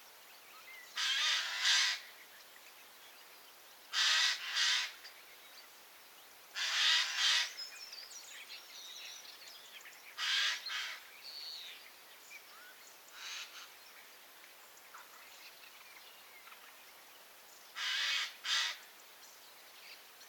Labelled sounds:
Eurasian Jay (Garrulus glandarius)
- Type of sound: call